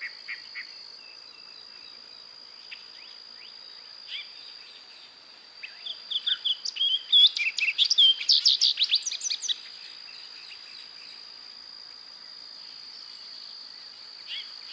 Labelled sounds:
Orchard Oriole (Icterus spurius)
- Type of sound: song